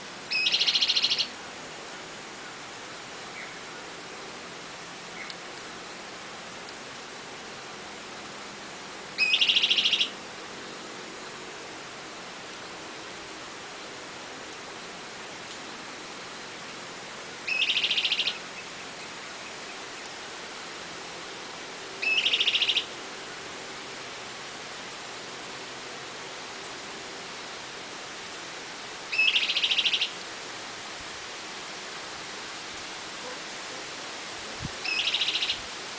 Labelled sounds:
Bran-colored Flycatcher (Myiophobus fasciatus)
- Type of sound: song
- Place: Sitio Tomio, Salete, Santa Catarina State, Brazil
- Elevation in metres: 460
- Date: 2011-09-24 10:28